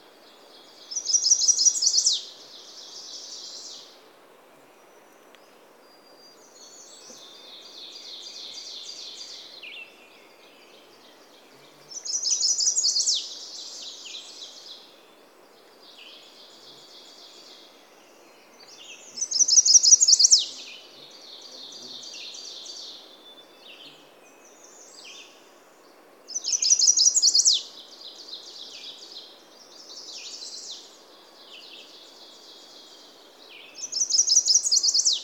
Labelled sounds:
Chestnut-sided Warbler (Setophaga pensylvanica)